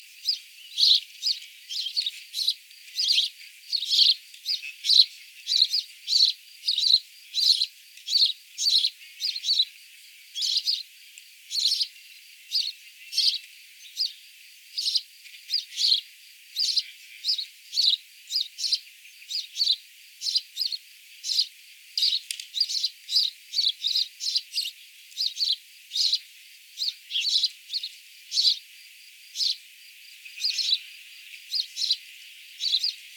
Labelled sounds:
Italian Sparrow (Passer italiae)
- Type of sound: call
- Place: Casale Litta, Varese, Lombardy, Italy
- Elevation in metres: 240
- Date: 2014-05-15 12:29
- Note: calls/song